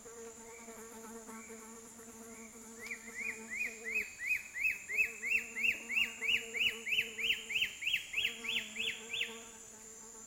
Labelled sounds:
Wing-banded Antbird (Myrmornis torquata)
- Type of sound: song